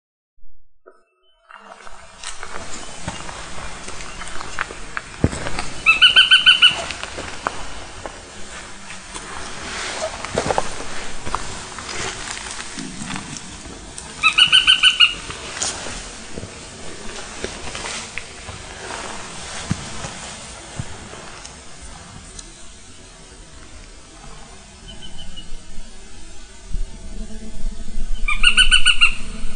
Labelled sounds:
Narino Tapaculo (Scytalopus vicinior)
- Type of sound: call
- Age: adult
- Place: PNN Tatamá - Cerro Montezuma, Colombia
- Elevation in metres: 1600
- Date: 2020-02-21 09:00